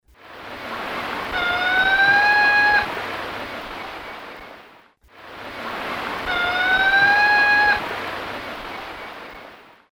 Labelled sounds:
Grey-breasted Mountain Toucan (Andigena hypoglauca)
- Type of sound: song
- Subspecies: lateralis
- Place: Loja: Cajanuma, Ecuador
- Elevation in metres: 2650
- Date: 1997-09-07